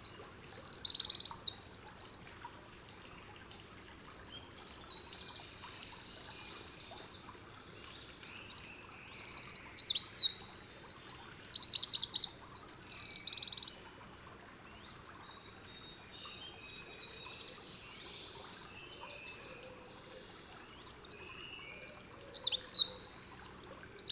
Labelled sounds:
Eurasian Wren (Troglodytes troglodytes)
- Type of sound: song